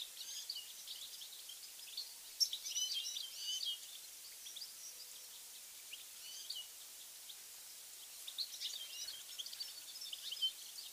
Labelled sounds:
European Goldfinch (Carduelis carduelis)